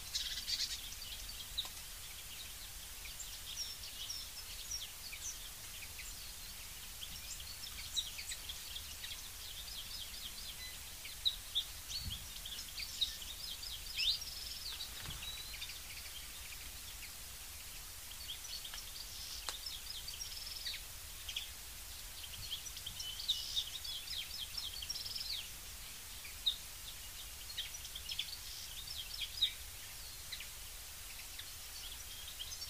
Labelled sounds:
Common Linnet (Linaria cannabina)